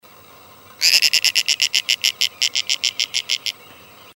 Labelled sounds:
Snail Kite (Rostrhamus sociabilis)
- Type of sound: song
- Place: Tanquã, Rio Piracicaba, Piracicaba, São Paulo, Brazil
- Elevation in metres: 460
- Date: 2013-09-08 09:30